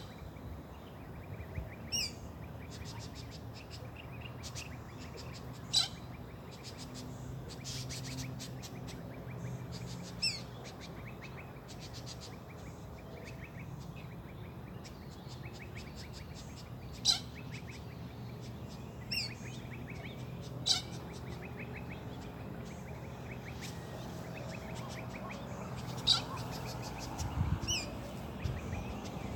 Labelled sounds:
Galah (Eolophus roseicapilla)
- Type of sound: alarm call